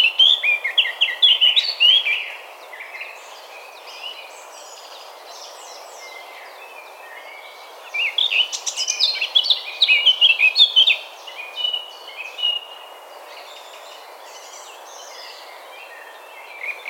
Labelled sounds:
Eurasian Blackcap (Sylvia atricapilla)
- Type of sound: song